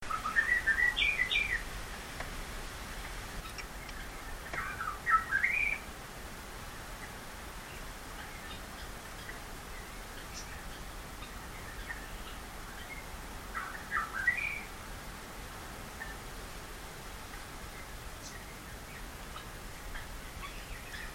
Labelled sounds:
Lesser Swamp Warbler (Acrocephalus gracilirostris)
- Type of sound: song
- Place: Camdeboo Local Municipality (near Graaff-Reinet), Western District, Eastern Cape, South Africa
- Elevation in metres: 700
- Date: 2019-12-28 17:00